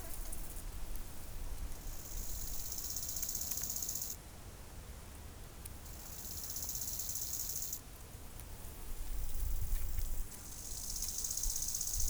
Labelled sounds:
Chorthippus biguttulus
- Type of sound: calling song
- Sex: male
- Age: adult
- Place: Atlashevo, Cheboksarskiy Rayon, Chuvashia Republic, Russian Federation
- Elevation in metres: 60
- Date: 2023-08-30 10:30